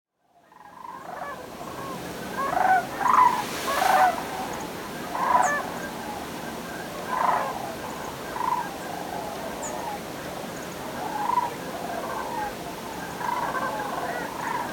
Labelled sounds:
Sandhill Crane (Antigone canadensis)
- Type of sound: call
- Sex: female, male
- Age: adult
- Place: Bosque del Apache WR, Socorro Co., New Mexico, United States
- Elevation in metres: 1400
- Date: 2021-01-14 7:33
- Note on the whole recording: natural vocalizations of about 800 cranes standing in water before morning flight